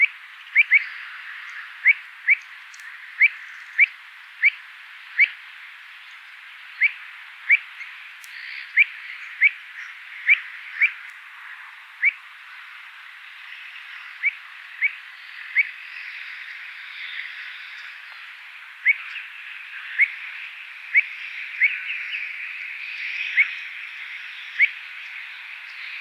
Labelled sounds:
Pied Avocet (Recurvirostra avosetta)
- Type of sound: call
- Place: Hyères, Var, Provence-Alpes-Côte d'Azur, France
- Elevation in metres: 0
- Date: 2017-03-15 07:00